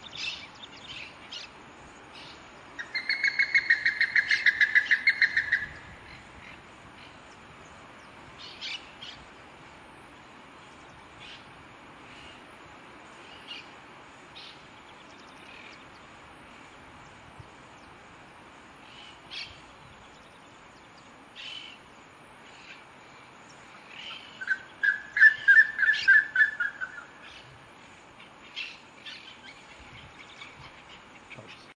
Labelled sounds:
Plumbeous Ibis (Theristicus caerulescens)
- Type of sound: call